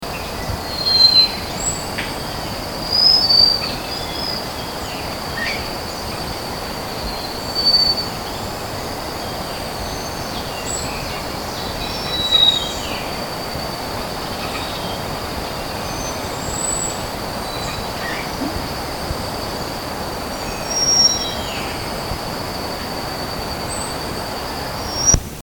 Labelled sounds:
Slaty-backed Jungle Flycatcher (Vauriella goodfellowi)
- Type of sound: song
- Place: Mindanao; Mt. Kitanglad, Philippines
- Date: 1997-08-06
- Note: Certainty: 90%. The thin, flat, high-pitched notes. Same indiv. as other cut. An immature was observed during recording, an adult was probably also nearby, but was not seen